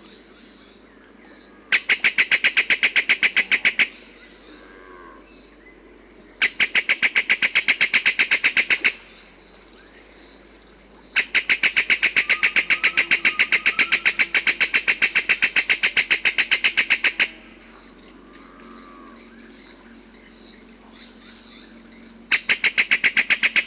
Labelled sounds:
Ringed Kingfisher (Megaceryle torquata)
- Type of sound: call